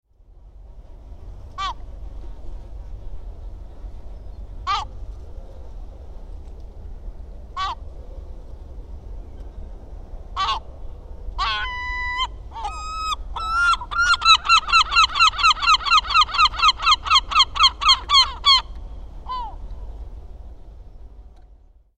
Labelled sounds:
Yellow-legged Gull (Larus michahellis)
- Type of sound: call
- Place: Enseada de Espiñeiro, Arousa, Pontevedra, Galicia, Spain
- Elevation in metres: 0
- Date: 2022-07-29 09:30